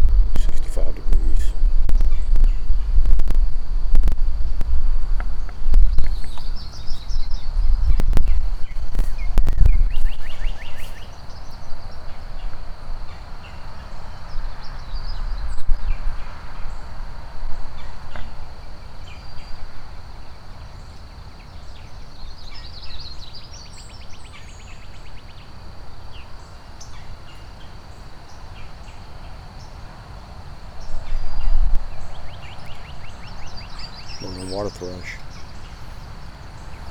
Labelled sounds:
Myrtle Warbler (Setophaga coronata)